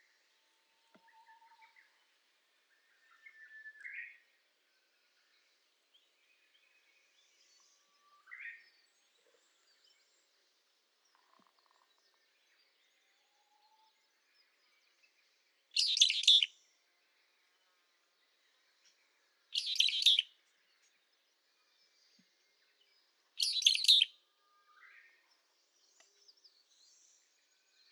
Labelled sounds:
Brown-eared Bulbul (Hypsipetes amaurotis)
- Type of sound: call